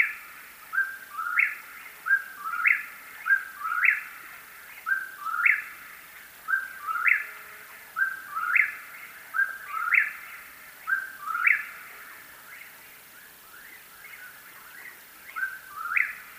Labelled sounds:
Eastern Whip-poor-will (Antrostomus vociferus)